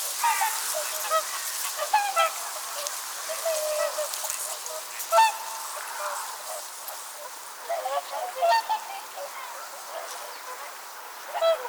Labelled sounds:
Whooper Swan (Cygnus cygnus)